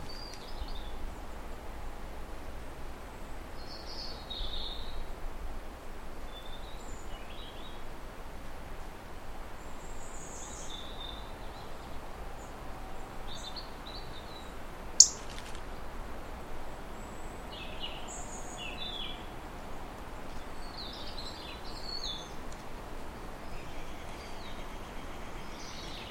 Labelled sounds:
European Robin (Erithacus rubecula)